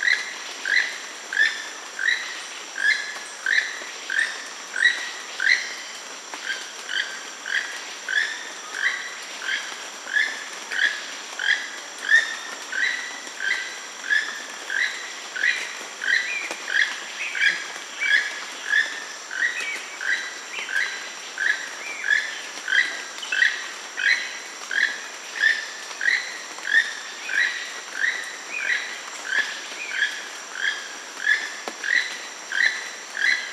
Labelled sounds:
Keel-billed Toucan (Ramphastos sulfuratus)
- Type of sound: song